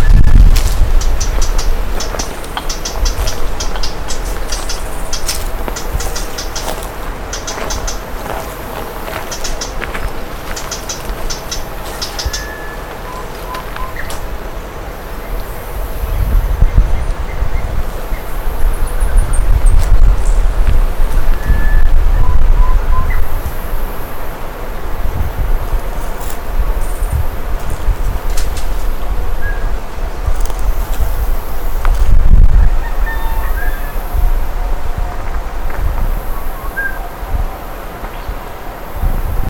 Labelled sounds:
Niceforo's Wren (Thryophilus nicefori)
- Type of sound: song
- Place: Soata (Reserva de Aves para Amazilia castaneiventris y Macroagelaius), Colombia
- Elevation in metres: 1800
- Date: 2006-01-20 07:03